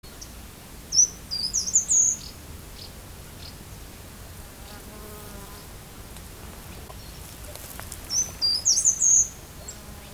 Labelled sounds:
Short-toed Treecreeper (Certhia brachydactyla)
- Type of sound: song
- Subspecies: rossocaucasica
- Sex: male
- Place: Abchasia, Pizunda, Georgia
- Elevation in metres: 80
- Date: 2014-08-23 09:30